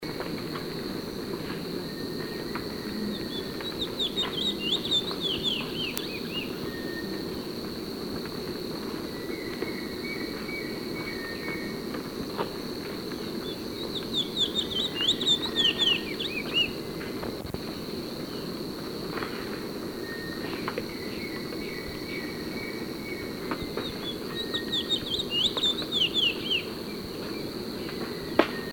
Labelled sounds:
Chestnut-bellied Seed Finch (Sporophila angolensis)
- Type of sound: song
- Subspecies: torrida
- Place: Napo: 1 km S Puerto Napo, Ecuador
- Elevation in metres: 440
- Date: 1990-11-10